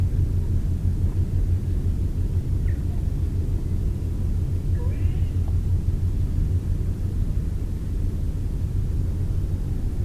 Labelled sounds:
Ringed Teal (Callonetta leucophrys)
- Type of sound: call
- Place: 's-Gravenzande, Westland, Zuid-Holland, Netherlands
- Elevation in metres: 0
- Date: 2021-06-13 21:10